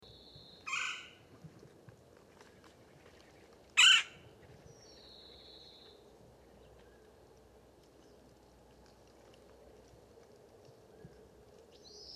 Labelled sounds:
Gila Woodpecker (Melanerpes uropygialis)
- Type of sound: call, drumming, duet
- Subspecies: uropygialis
- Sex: female, male
- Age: adult
- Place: San Bernardino National Wildlife Refuge, Cochise County, Arizona, United States
- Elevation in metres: 1100
- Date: 2020-03-15 10:15
- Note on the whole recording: a chase at the start (at the time of the first two calls) and three or four chases later, mostly silent but some quiet chuffing at times; my best guess is that there was a bird trying to be an interploper into two territories, and was being chased by whichever pair on which it had trespassed; in any case, periodic loud calls from the territory owners; chasing with some flying, but most of the close action was along branches, the owner moving toward the interloper, and the interloper maintaining a little distance and eventually flying to another branch; audible wingbeats of short chases after 1:40 and 2:00, with chuffing and rather Acorn Woodpecker like calls (they are both now Melanerpes!) after 2:15 to 2:40; yet more distant territories also audible; more wingbeats and chase calls after 4:57, 6:10, and 6:38, interaction calls after 7:07; good example of two types of pair call after 3:51